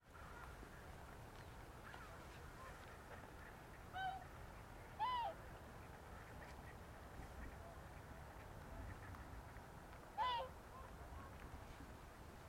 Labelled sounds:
Whooper Swan (Cygnus cygnus)
- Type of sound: call, song
- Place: Eastern Region, Iceland
- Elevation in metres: 0
- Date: 2015-09-10 20:00